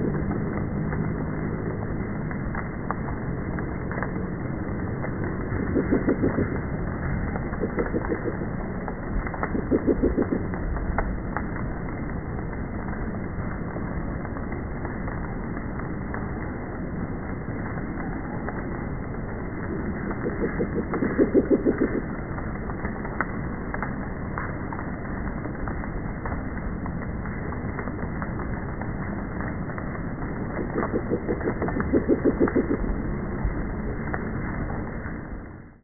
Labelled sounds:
Spectacled Owl (Pulsatrix perspicillata)